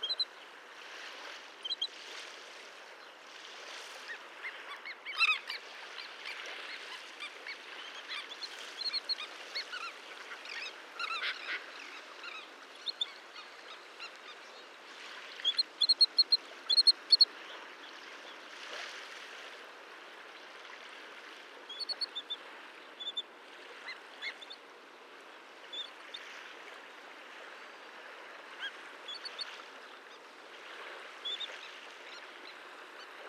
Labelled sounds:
Royal Tern (Thalasseus maximus)